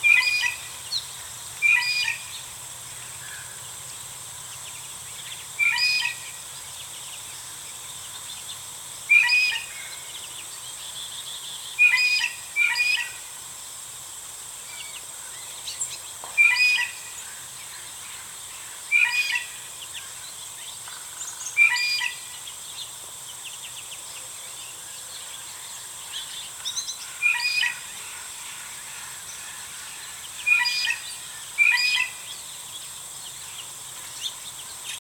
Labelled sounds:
Blue Jay (Cyanocitta cristata)
- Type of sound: call